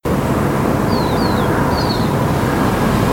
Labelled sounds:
Eurasian Siskin (Spinus spinus)
- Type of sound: flight call
- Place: Elne, Pyrénées-Orientales, Occitanie, France
- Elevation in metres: 10
- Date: 2019-11-03 06:00
- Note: Birds flying above a small town at dawn. Probably 2 or 3 birds